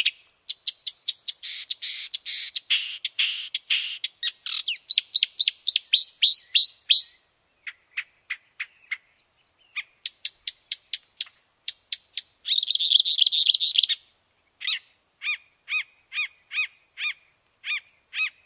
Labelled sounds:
Marsh Warbler (Acrocephalus palustris)